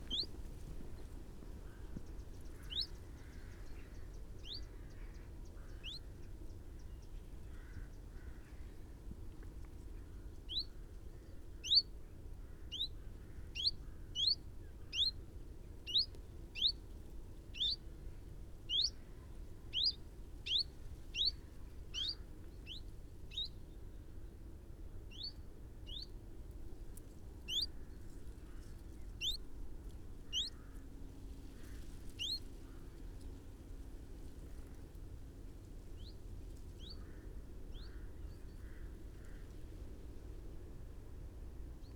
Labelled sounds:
Common Chiffchaff (Phylloscopus collybita)
- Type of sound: call
- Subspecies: collybita
- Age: adult
- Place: Ryedale District, (near Helperthorpe), North Yorkshire, England, United Kingdom
- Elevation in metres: 80
- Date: 2019-10-09 08:23
- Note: Chiffchaff call ... parabolic ... not filtered ... background noise